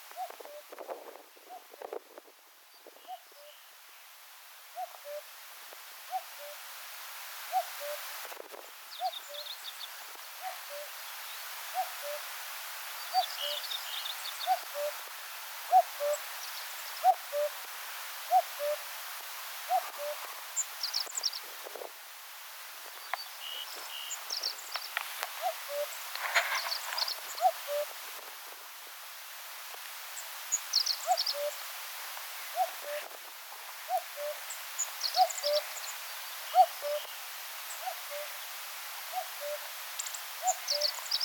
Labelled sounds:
Common Cuckoo (Cuculus canorus)
- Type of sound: call